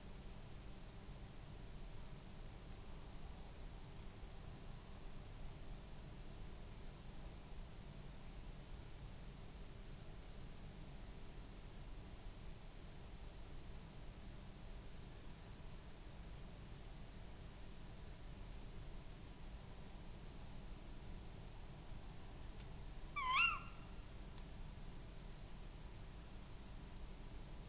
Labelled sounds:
Tawny Owl (Strix aluco)